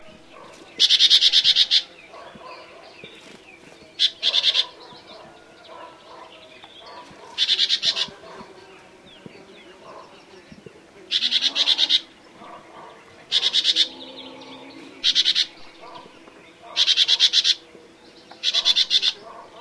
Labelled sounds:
Great Tit (Parus major)
- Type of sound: call
- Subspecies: turkestanicus
- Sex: male
- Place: Balkhash District, Almaty Region, Kazakhstan
- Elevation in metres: 360
- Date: 2005-06-02 14:00